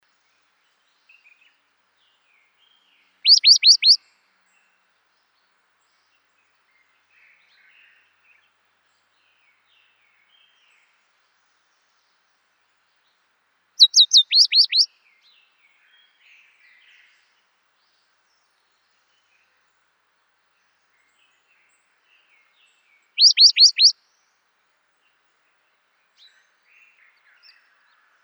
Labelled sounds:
African Pied Wagtail (Motacilla aguimp)
- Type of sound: song
- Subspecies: vidua
- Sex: male
- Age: adult
- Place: Starehe (near Nairobi), Central, Nairobi County, Kenya
- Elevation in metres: 1700
- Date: 2007-10-12 06:30